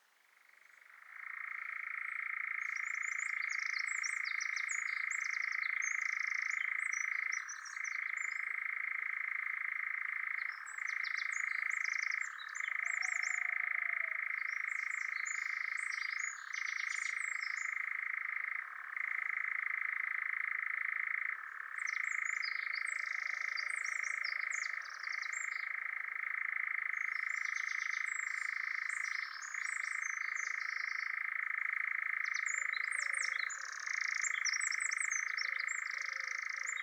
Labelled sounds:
European Nightjar (Caprimulgus europaeus)
- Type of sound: song
- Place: Noia (near Prado do Monte), A Coruña, Galicia, Spain
- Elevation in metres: 70
- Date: 2015-08-21 07:00